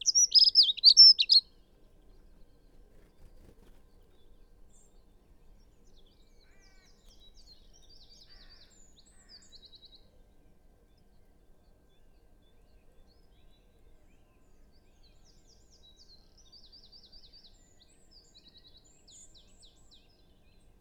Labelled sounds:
Dunnock (Prunella modularis)
- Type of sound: song